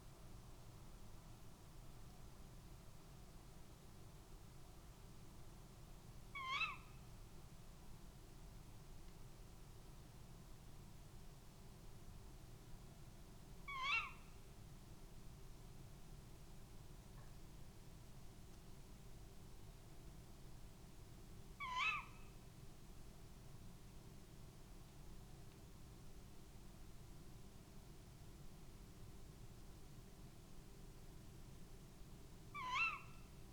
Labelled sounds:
Tawny Owl (Strix aluco)